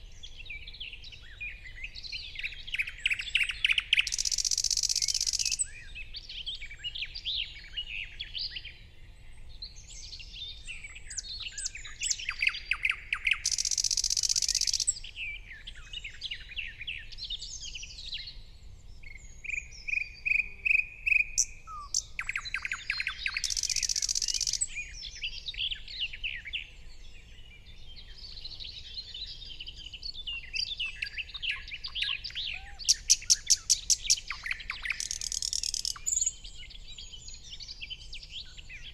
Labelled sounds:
Thrush Nightingale (Luscinia luscinia)
- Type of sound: song